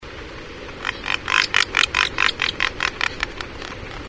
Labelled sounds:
Red-footed Booby (Sula sula)
- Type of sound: call
- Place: Ponta da Macaxeira, Ilha da Rata, Fernando de Noronha archipelago - PE, Brazil
- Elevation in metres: 70
- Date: 2008-03-08 06:35
- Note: bird in breeding colony